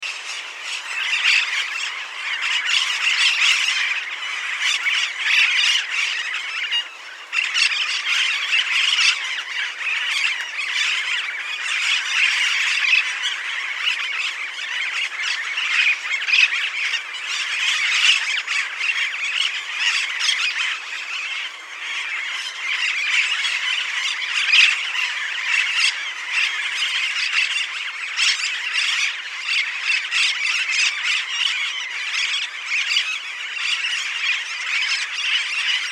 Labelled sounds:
Austral Parakeet (Enicognathus ferrugineus)
- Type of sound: call
- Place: 30 km south of Chonchi, Chiloe, X Region, Chile
- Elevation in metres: 150
- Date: 2010-02-07 16:50